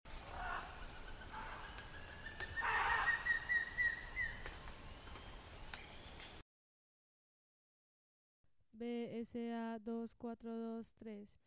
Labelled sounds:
Greyish Mourner (Rhytipterna simplex)
- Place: PNN Chiribiquete, cuñaré, Colombia
- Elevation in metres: 350
- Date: 2000-01-11